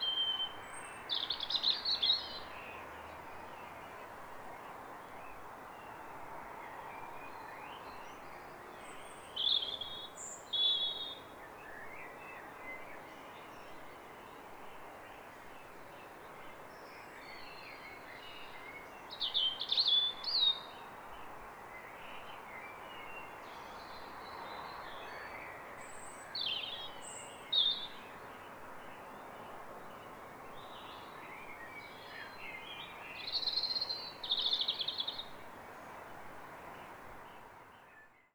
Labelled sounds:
European Robin (Erithacus rubecula)
- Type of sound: song